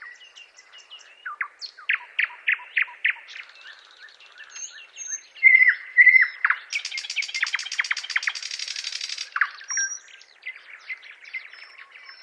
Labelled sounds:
Thrush Nightingale (Luscinia luscinia)
- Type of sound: song